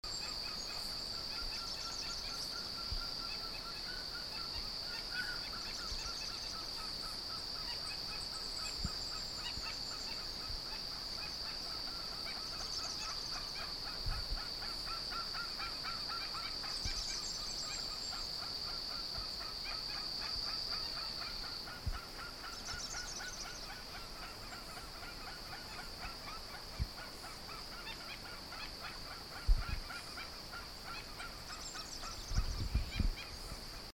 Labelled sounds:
Bearded Guan (Penelope barbata)
- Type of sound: song
- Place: Peru El Toldo, Ayabaca, Piura, Peru
- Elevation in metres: 2800